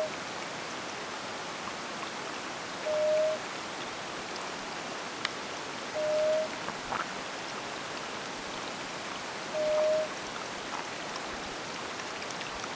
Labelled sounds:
Striped Flufftail (Sarothrura affinis)
- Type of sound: song